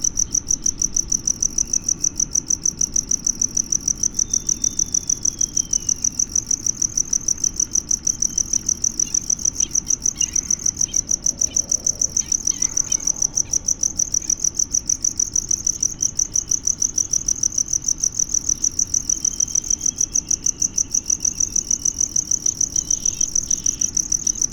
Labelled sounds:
Indian House Cricket (Gryllodes sigillatus)